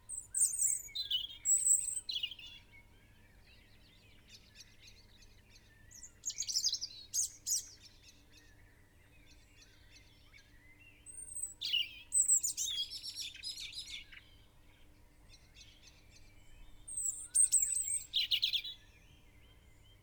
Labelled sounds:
European Robin (Erithacus rubecula)
- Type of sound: song